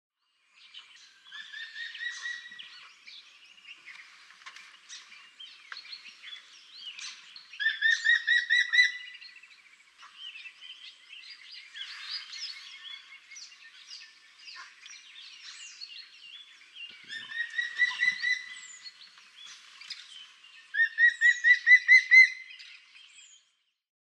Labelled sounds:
Changeable Hawk-Eagle (Nisaetus cirrhatus)
- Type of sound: call
- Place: Yala National Park, Sri Lanka
- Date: 2016-03-26 7:00